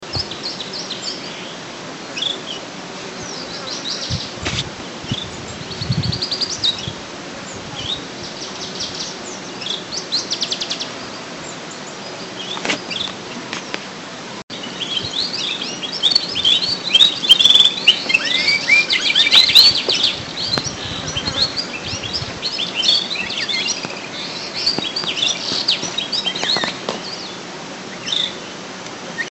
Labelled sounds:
Yemen Linnet (Linaria yemenensis)
- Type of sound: song
- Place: Tanomah, Aseer Province, Saudi Arabia
- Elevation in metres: 2300
- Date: 2015-05-28 09:00
- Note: Very Common